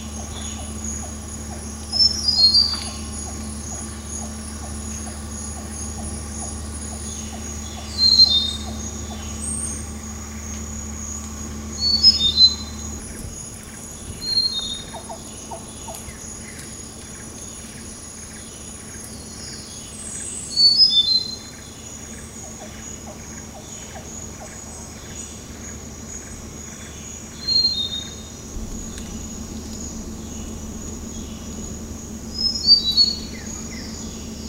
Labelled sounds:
Bornean Blue Flycatcher (Cyornis superbus)
- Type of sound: song